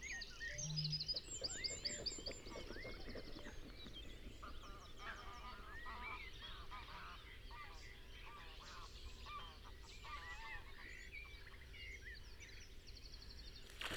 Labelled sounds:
Canada Goose (Branta canadensis)
- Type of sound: call, wing beats
- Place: Mendip District, (near Westhay), Somerset, England, United Kingdom
- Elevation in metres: 0
- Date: 2010-04-29 05:15
- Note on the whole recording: Canada goose call ... wing beats ... not filtered ... parabolic ... background noise ... two pairs getting vocal with each other